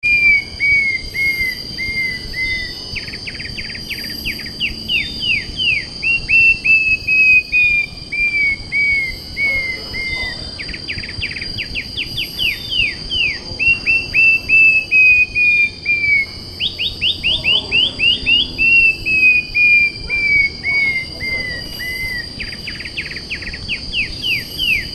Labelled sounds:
Short-tailed Babbler (Pellorneum malaccense)
- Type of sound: song
- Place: central catchment nature reserve, Singapore
- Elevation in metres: 50
- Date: 2019-07-06 10:00